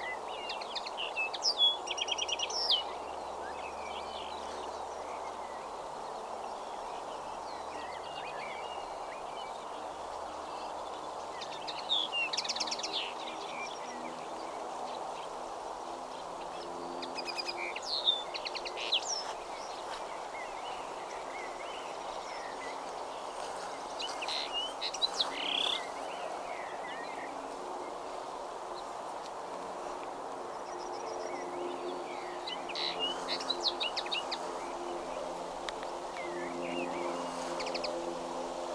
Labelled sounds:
Common Linnet (Linaria cannabina)
- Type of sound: song